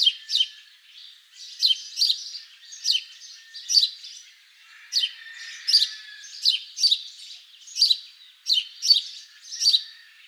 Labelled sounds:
House Sparrow (Passer domesticus)
- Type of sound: call